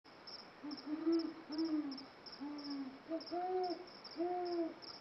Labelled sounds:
Great Horned Owl (Bubo virginianus)
- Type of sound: call
- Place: Pousada Caiman, Miranda, MS, Brazil
- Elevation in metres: 5
- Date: 2009-08-19 23:00